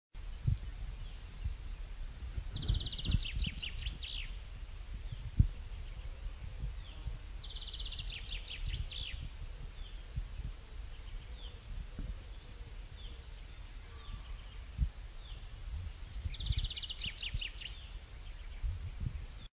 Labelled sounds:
Common Chaffinch (Fringilla coelebs)
- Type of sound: song
- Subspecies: solomkoi
- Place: Kerch peninsula, Crimea, Ukraine
- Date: 2010-05-04 17:50